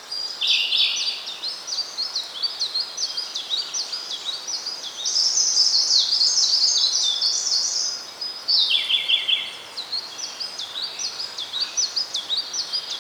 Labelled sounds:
Common Chiffchaff (Phylloscopus collybita)
- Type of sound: song